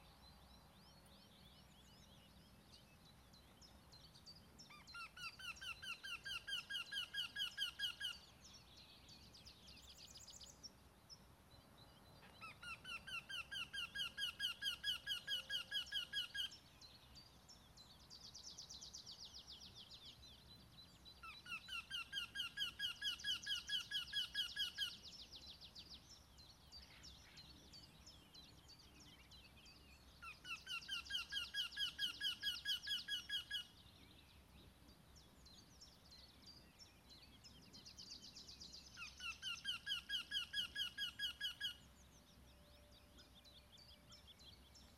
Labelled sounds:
Eurasian Wryneck (Jynx torquilla)
- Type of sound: song
- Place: Deelen, Ede, Gelderland, Netherlands
- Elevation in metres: 90
- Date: 2015-05-01 07:00